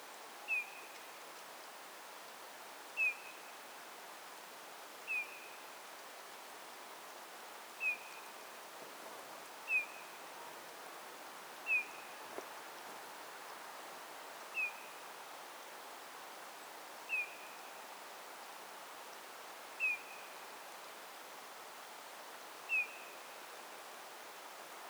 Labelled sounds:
Eurasian Bullfinch (Pyrrhula pyrrhula)
- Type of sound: call
- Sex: female
- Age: adult
- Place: Ermistu, Pärnu City, Pärnu County, Estonia
- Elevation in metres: 40
- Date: 2024-03-24 10:00
- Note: non-harmonic call, hpf